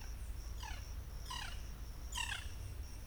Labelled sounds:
Crimson-crested Woodpecker (Campephilus melanoleucos)
- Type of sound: song
- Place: Pipeline Road, Soberania National Park, Panama
- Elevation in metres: 70
- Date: 2017-04-20 11:14